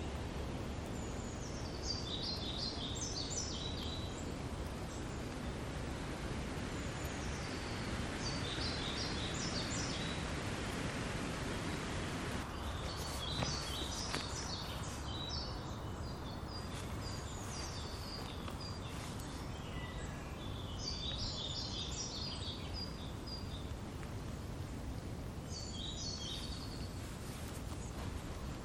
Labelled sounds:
European Pied Flycatcher (Ficedula hypoleuca)
- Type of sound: song